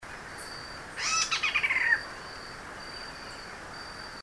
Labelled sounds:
Squirrel Cuckoo (Piaya cayana)
- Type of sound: song
- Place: Vereda El Morro, Miraflores, Boyacá, Colombia
- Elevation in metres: 1400
- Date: 2015-10-17 07:55